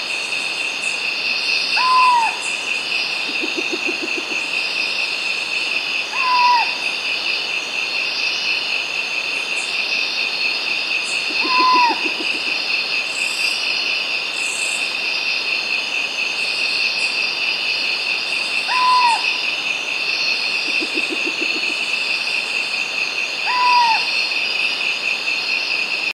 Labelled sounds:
Spectacled Owl (Pulsatrix perspicillata)